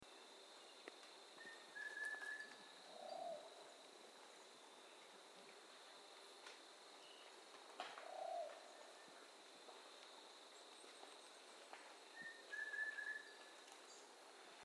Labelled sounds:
Bay Antpitta (Grallaria capitalis)
- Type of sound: song
- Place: Oxapampa, Pasco Region, Peru
- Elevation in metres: 2100
- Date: 2013-09-24 14:54